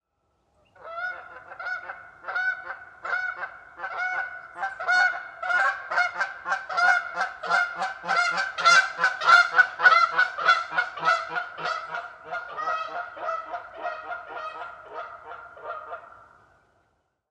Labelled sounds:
Canada Goose (Branta canadensis)
- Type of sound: flight call
- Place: Yttertavle, Umeå, Västerbottens län, Sweden
- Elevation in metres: 10
- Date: 2024-04-16 06:00